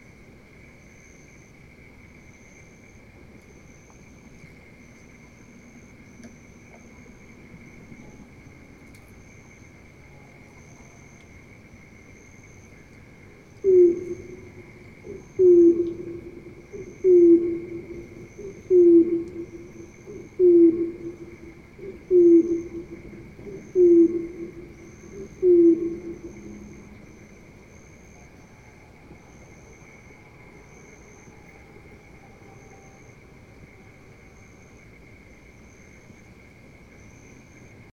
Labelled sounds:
Japanese Night Heron (Gorsachius goisagi)
- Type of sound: song